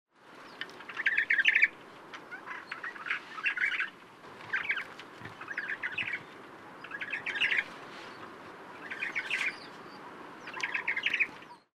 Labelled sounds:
Pale-winged Starling (Onychognathus nabouroup)
- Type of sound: song
- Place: Hohenstein Lodge, Namibia
- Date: 2016-11-09 17:00